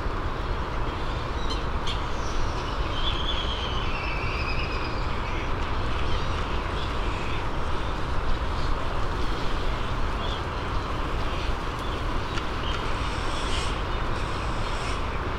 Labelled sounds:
Bonin Petrel (Pterodroma hypoleuca)